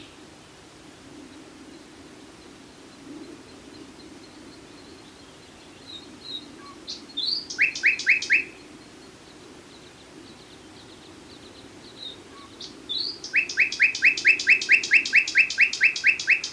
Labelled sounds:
Thrush Nightingale (Luscinia luscinia)
- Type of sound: song